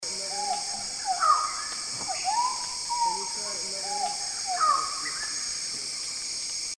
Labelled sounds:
New Guinea Friarbird (Philemon novaeguineae)
- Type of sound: song
- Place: Kota Waisai, Kabupaten Raja Ampat, Papua Barat, Indonesia
- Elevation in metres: 110
- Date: 2018-11-11 08:00